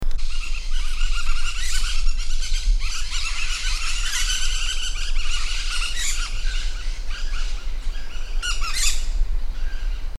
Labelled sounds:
White-eared Parakeet (Pyrrhura leucotis)
- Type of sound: flight call, song
- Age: adult
- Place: Reserva Biológica do Tinguá, Nova Iguaçu, RJ, Brazil
- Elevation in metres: 175
- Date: 2020-07-22 11:00
- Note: Spontaneous song. Flock with seven birds